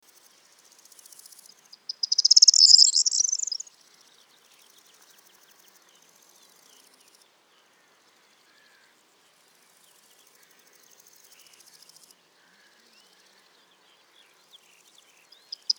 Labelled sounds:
Corn Bunting (Emberiza calandra)
- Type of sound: song
- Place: Hélécine, Brabant Wallon, Belgium
- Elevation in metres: 60
- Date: 2020-06-20